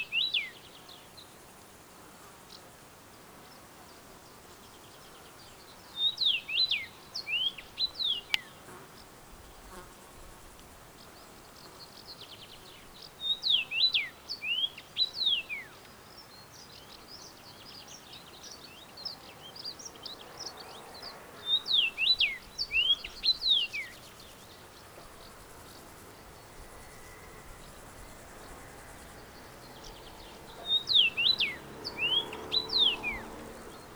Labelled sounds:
Common Rosefinch (Carpodacus erythrinus)
- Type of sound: song